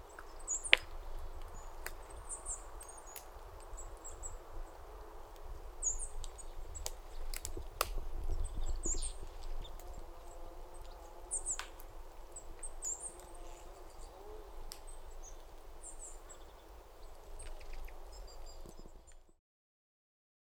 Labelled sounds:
Coal Tit (Periparus ater)
- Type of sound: call